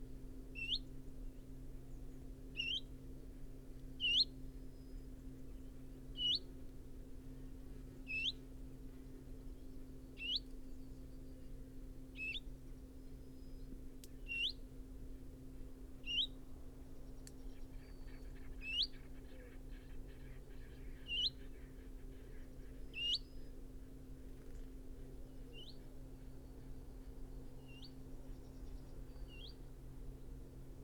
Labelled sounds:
Willow Warbler (Phylloscopus trochilus)
- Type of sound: call
- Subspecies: trochilus
- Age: adult
- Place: Ryedale District, (near Weaverthorpe), North Yorkshire, England, United Kingdom
- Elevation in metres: 90
- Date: 2020-08-08 07:01
- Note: Willow warbler call ... dpa 4060s in a parabolic to MixPre3 ... not edited ... background noise